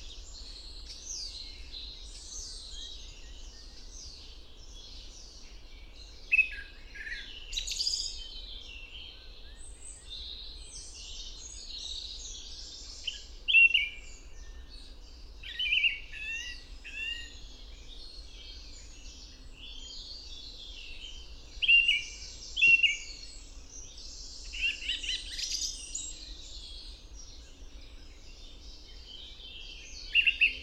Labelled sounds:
Song Thrush (Turdus philomelos)